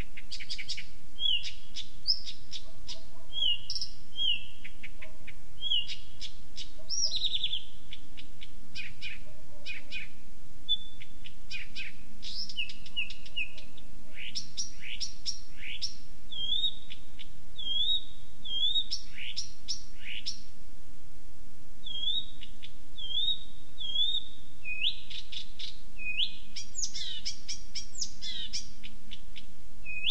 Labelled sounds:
Blyth's Reed Warbler (Acrocephalus dumetorum)
- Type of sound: song